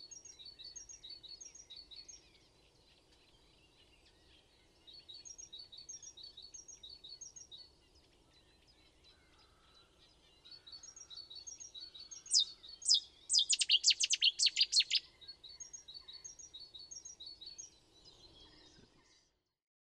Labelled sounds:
Cetti's Warbler (Cettia cetti)
- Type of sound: song